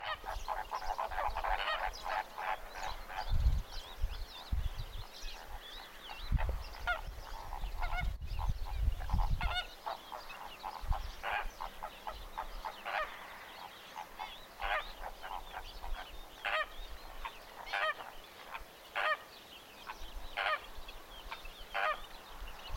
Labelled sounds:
Greater Flamingo (Phoenicopterus roseus)
- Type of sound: call
- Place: Fuente de Piedra (Laguna), Spain
- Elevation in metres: 420
- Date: 2021-03-24 09:30
- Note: Grupo en la laguna